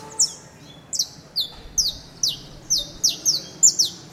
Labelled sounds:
Saffron Finch (Sicalis flaveola)
- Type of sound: song
- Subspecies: flaveola
- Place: San Antonio, Anapoima, Cundinamarca, Colombia
- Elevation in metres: 550
- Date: 2018-08-20 10:35